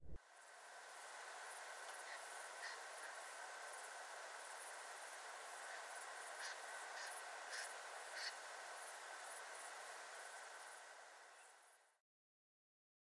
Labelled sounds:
Jack Snipe (Lymnocryptes minimus)
- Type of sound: nocturnal flight call
- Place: Landsort, Nynäshamn Municipality, Stockholms län, Sweden
- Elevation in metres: 10
- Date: 2021-10-04 19:30